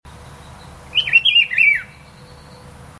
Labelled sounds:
Rufous-browed Peppershrike (Cyclarhis gujanensis)
- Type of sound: song
- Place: El Chiru, Cocle Province, Panama
- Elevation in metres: 30
- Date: 2008-08-11 8:30